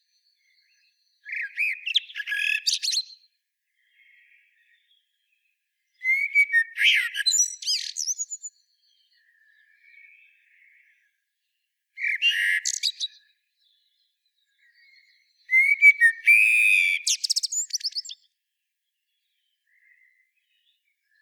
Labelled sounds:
Common Blackbird (Turdus merula)
- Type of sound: song